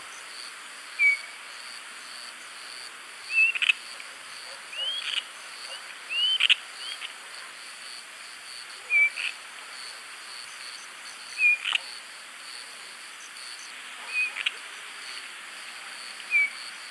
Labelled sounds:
White-tailed Kite (Elanus leucurus)